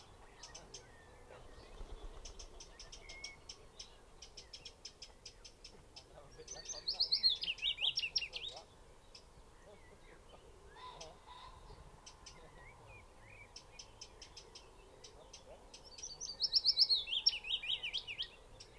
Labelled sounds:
Willow Warbler (Phylloscopus trochilus)
- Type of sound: song